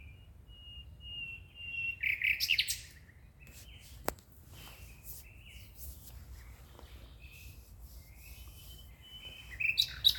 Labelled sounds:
Common Nightingale (Luscinia megarhynchos)
- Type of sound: song